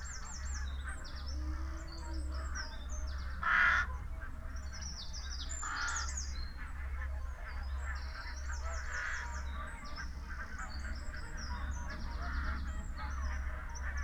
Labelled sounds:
Barnacle Goose (Branta leucopsis)